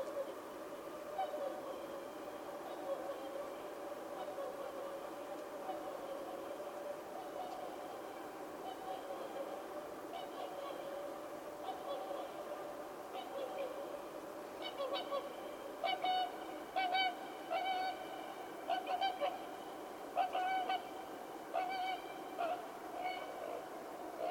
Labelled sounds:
Whooper Swan (Cygnus cygnus)